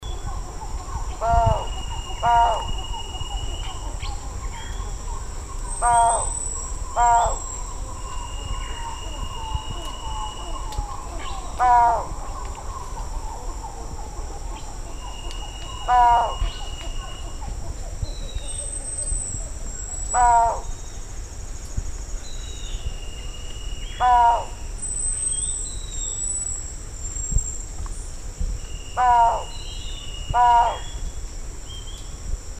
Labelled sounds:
Broad-billed Motmot (Electron platyrhynchum)
- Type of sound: song
- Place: Itaituba, Para, Brazil
- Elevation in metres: 70
- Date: 2012-10-04 09:00